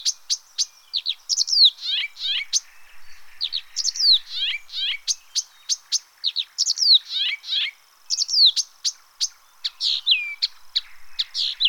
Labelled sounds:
Blyth's Reed Warbler (Acrocephalus dumetorum)